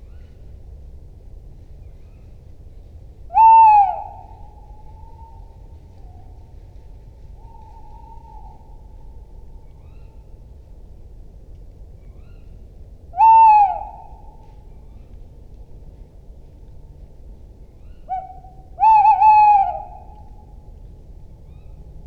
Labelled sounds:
Tawny Owl (Strix aluco)
- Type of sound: song